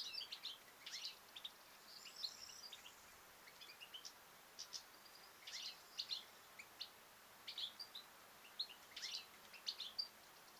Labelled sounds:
European Goldfinch (Carduelis carduelis)